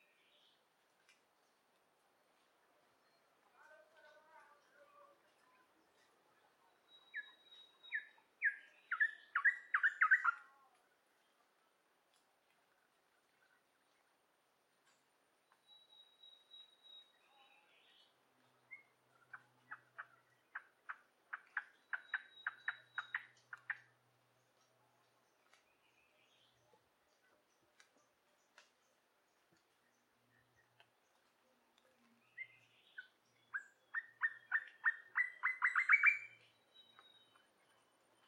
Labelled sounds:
Western Nicator (Nicator chloris)
- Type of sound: song